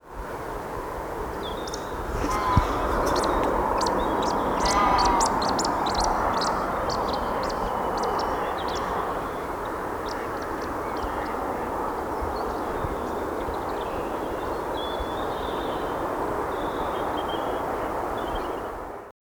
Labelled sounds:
Eurasian Woodcock (Scolopax rusticola)
- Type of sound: call, nocturnal flight call
- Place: King's Lynn and West Norfolk District (near Bawsey), Norfolk, England, United Kingdom
- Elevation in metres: 10
- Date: 2022-04-30 04:30